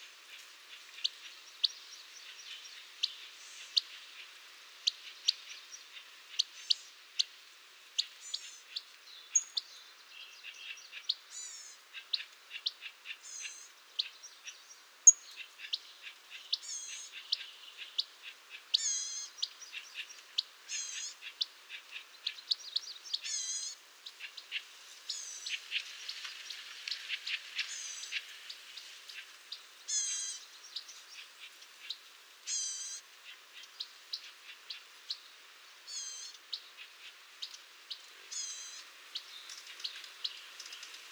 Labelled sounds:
American Grey Flycatcher (Empidonax wrightii)
- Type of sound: call